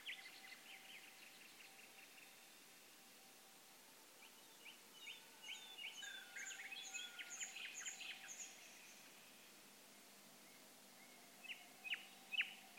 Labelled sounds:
Common Nightingale (Luscinia megarhynchos)
- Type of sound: song